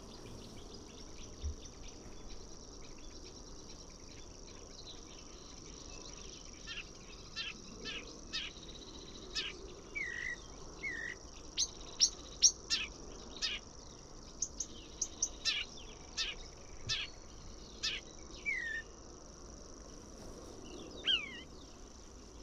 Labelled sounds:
Marsh Warbler (Acrocephalus palustris)